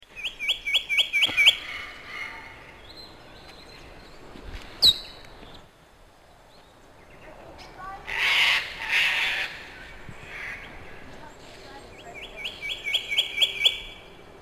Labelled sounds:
White-throated Treecreeper (Cormobates leucophaea)
- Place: Moama, Murray River Council, New South Wales, Australia
- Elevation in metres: 100
- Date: 2020-07-20 11:00